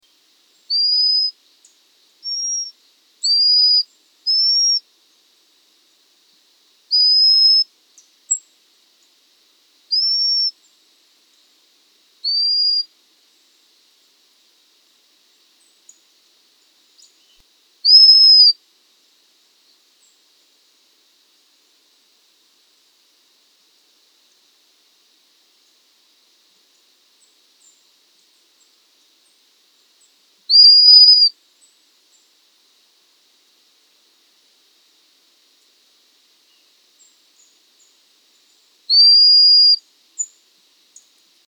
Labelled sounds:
Patagonian Tyrant (Colorhamphus parvirostris)
- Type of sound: call
- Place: Reserva Nacional Altos de Lircay, VII Region., Chile
- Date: 2010-02-02 11:15
- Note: two birds counter-calling at the beginning of the cut